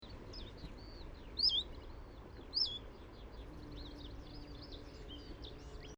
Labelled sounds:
Common Chiffchaff (Phylloscopus collybita)
- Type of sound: call
- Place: Plouezoc'h, Finistère, Bretagne, France
- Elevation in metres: 20
- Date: 2017-04-17 08:00
- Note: sweeoo caller, Type H1bis